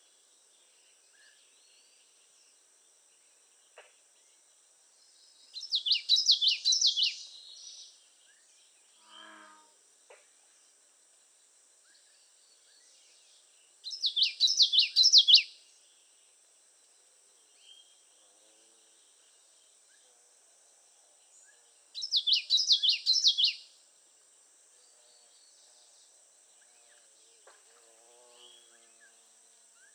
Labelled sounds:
Common Yellowthroat (Geothlypis trichas)
- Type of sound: song